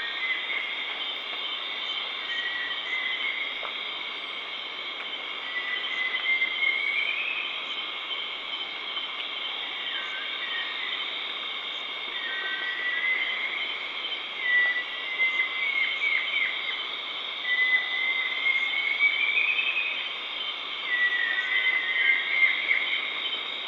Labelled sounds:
Hook-billed Kingfisher (Melidora macrorrhina)
- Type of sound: song